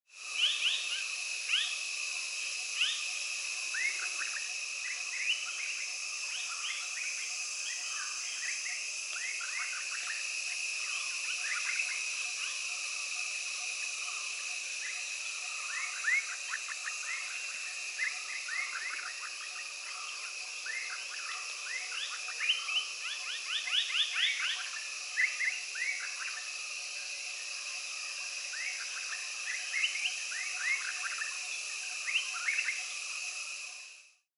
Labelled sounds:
Yellow-browed Bulbul (Acritillas indica)
- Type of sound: call
- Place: Thattekad Bird Sanctuary--Urulanthanni, Idukki County, Kerala, India
- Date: 2017-04-11 7:30